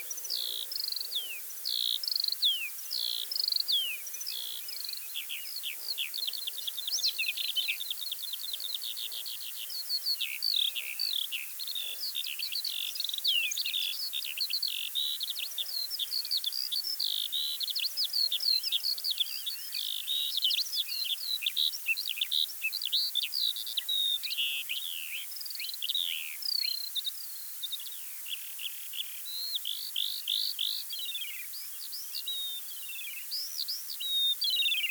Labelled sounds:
Eurasian Skylark (Alauda arvensis)
- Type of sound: song